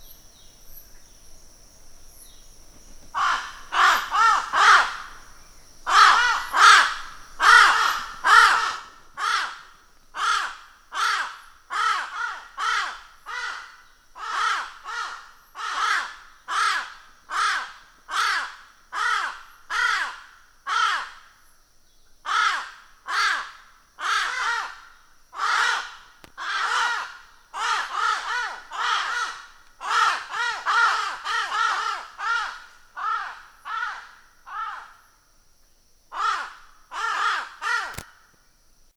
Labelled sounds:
White-billed Crow (Corvus woodfordi)
- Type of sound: call